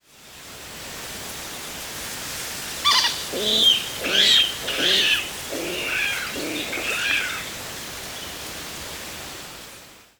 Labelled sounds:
Water Rail (Rallus aquaticus)
- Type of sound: call
- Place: Marjal dels Moros (Sagunt), Valencia, Comunidad Valenciana, Spain
- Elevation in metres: 0
- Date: 2020-06-30 11:20